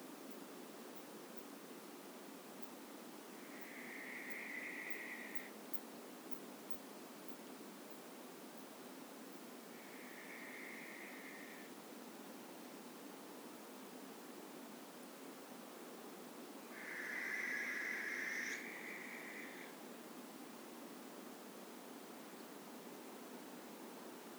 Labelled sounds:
Western Barn Owl (Tyto alba)
- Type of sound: nocturnal flight call
- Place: Kerlouan, France
- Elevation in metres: 10
- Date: 2023-10-20 23:30